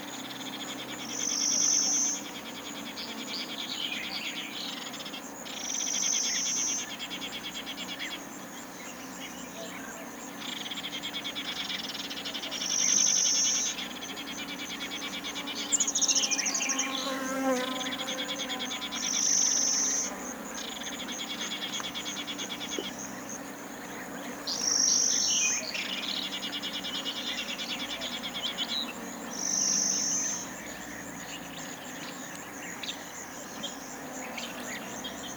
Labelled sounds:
Sombre Tit (Poecile lugubris)
- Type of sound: alarm call